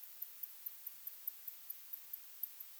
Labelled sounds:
Eurasian Particolored Bat (Vespertilio murinus)
- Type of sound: song
- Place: Bregenz, Bregenz, Vorarlberg, Austria
- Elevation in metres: 400
- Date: 2010-11-01 19:00